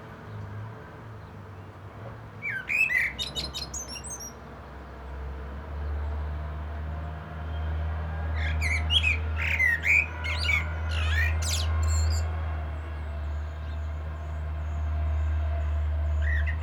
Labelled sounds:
Common Blackbird (Turdus merula)
- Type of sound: song